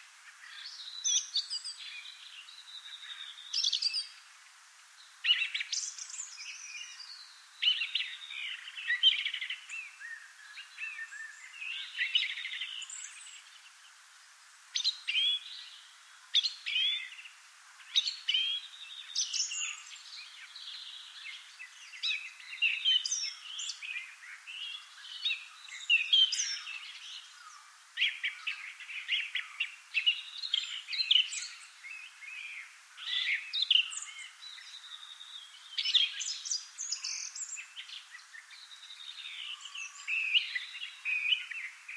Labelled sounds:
Song Thrush (Turdus philomelos)
- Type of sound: song